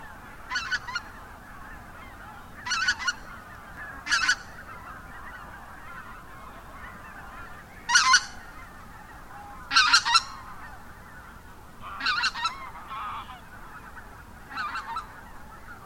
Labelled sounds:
Greater White-fronted Goose (Anser albifrons)
- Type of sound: call
- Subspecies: albifrons
- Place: Nagyhegyes, Hajdúszoboszló District, Hajdú-Bihar, Hungary
- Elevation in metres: 90
- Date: 2015-10-24 16:44
- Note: No modification. A single Greater White-fronted Goose flew overhead at the Elepi Fishponds